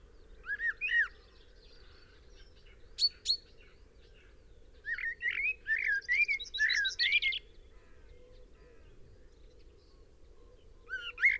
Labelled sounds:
Common Blackbird (Turdus merula)
- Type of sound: song